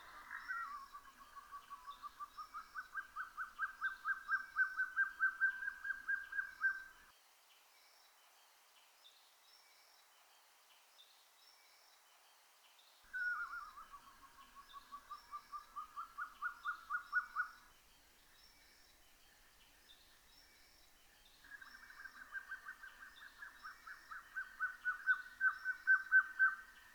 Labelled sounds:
Bonelli's Eagle (Aquila fasciata)
- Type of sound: call
- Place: Shanghai Zoo, Shanghai Shi, China
- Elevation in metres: 10
- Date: 2023-12-02 06:42
- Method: in net
- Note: 躲在枝叶里叫